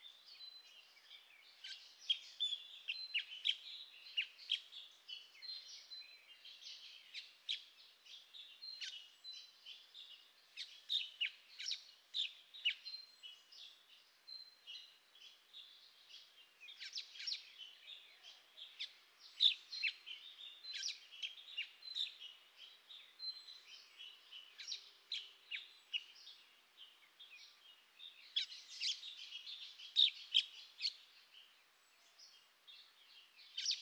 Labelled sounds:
Black Bulbul (Hypsipetes leucocephalus)